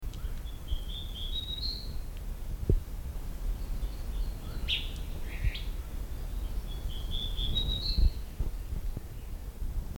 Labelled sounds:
Grey-and-gold Warbler (Myiothlypis fraseri)
- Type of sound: song
- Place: Jorupe reserve, east of Macará, Loja, Ecuador
- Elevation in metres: 500
- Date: 2005-04-15 10:00